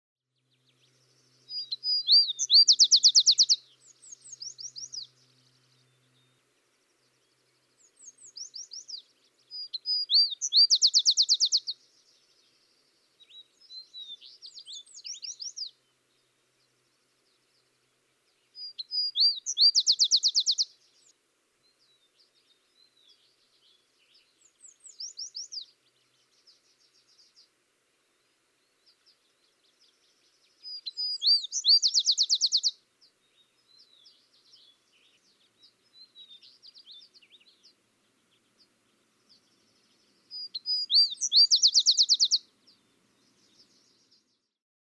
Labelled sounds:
American Tree Sparrow (Spizelloides arborea)
- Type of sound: song
- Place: Teller road, Nome, Alaska, United States
- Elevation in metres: 10
- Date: 2016-06-01 08:00